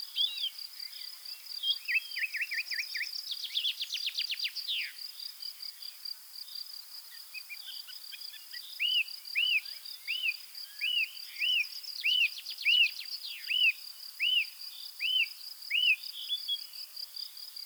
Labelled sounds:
Song Thrush (Turdus philomelos)
- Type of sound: song